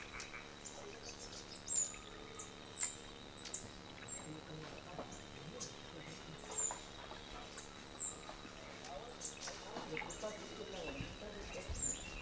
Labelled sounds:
Sierra Nevada Brushfinch (Arremon basilicus)
- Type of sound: song